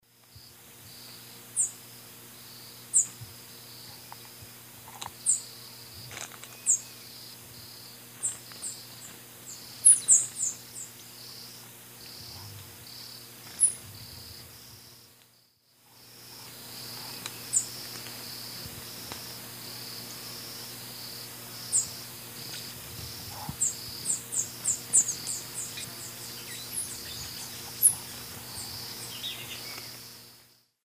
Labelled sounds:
Blue Dacnis (Dacnis cayana)
- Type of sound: call, song
- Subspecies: glaucogularis
- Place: Loreto: 3 km SE of Jeberos, Peru
- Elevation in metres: 165
- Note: Moore et al. 2013: Bird Sounds of Ecuador DVD Female-plumaged bird. Edited